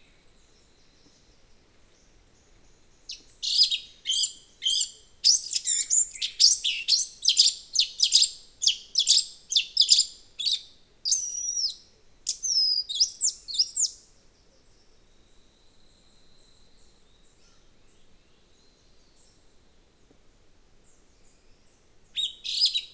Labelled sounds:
Yellow-legged Thrush (Turdus flavipes)
- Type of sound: song